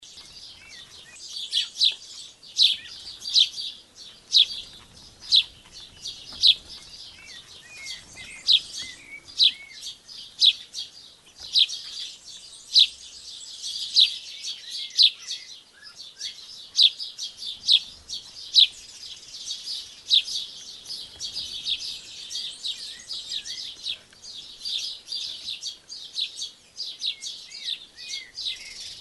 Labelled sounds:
House Sparrow (Passer domesticus)
- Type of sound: alarm call, begging call, call, flight call
- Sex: female, male
- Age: juvenile
- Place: cerca del pantano de la minilla, sevilla, andalucía, Spain
- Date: 2016-06-02
- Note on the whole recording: Parte 22 de 31. Una jornada en una colonia de cría de gorrión común ubicada en el puente que cruza un pequeño arroyo en el campo cerca de una explotación de ganado vacuno. Junto a los gorriones se oyen en segundo plano las especies forestales que comparten este hábitat y también el macho residente de ruiseñor común que vive en la orilla del este arroyo. De vez en cuándo algún depredador hace que todas las aves de la zona prorrumpan en llamadas de alarma. Algún mugido esporádico denota la cercanía de las vacas de esta explotación